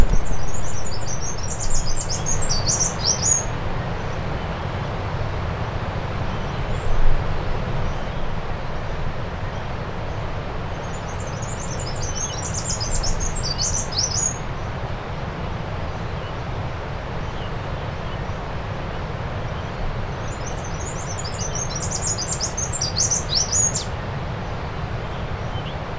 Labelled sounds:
Citrine Warbler (Myiothlypis luteoviridis)
- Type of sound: song
- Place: Chakone, La Paz, BO, Bolivia
- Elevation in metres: 3100
- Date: 2006-07-10 07:00
- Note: Habitat: Secondary regrowth (no understorey). Weather: Cold, variable, overcast. Perch height: 4m. Distance to observer: 8m. Id-ed by: Sight. Sex of main vocalizer: ?. Number vocalizing: 2